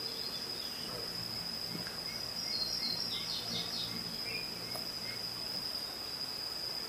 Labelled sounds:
Rusty-breasted Nunlet (Nonnula rubecula)
- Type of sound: song
- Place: Parque Estadual da Serra Dourada, Mossâmedes, Goiás, Brazil
- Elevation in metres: 950
- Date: 2023-12-23 6:36
- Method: in the hand